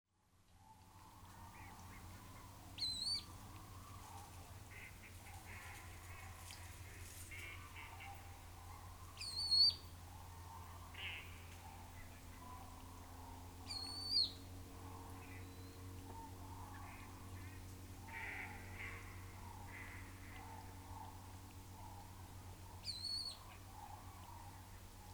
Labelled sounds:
Water Rail (Rallus aquaticus)
- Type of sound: call
- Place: Akcja Siemianowka Bird Ringing Station (near Siemianowka), Podlaskie Voivodeship, Poland
- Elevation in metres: 150
- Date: 2021-09-04 19:00